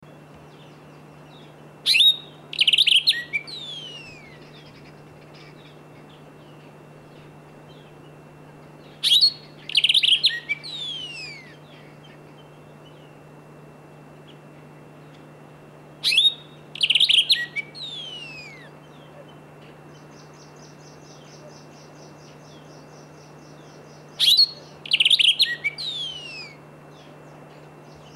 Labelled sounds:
Sombre Greenbul (Andropadus importunus)
- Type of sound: song
- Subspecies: importunus
- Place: Greater Hermanus, Overberg District Municipality, Western Cape, South Africa
- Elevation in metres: 10
- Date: 2004-10-09 07:30
- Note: Singing from the top of a bush